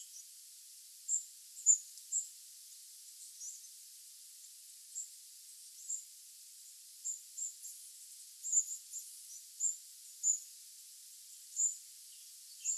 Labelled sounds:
Eurasian Wren (Troglodytes troglodytes)
- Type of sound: begging call